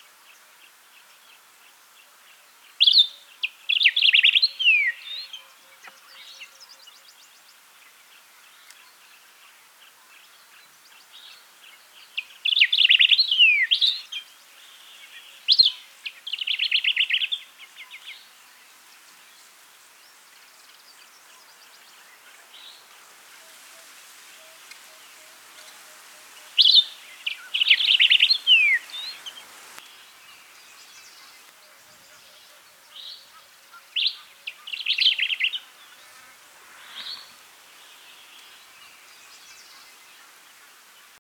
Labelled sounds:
Sombre Greenbul (Andropadus importunus)
- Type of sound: song